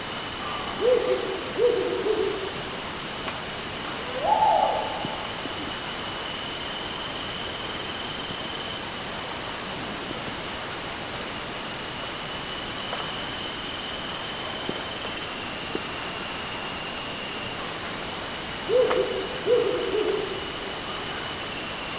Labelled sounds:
African Wood Owl (Strix woodfordii)
- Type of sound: call
- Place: Dibililo camp, Mafwemiro forest, Mpwapwa, Dodoma Region, Tanzania
- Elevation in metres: 1972
- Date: 2019-06-02 22:44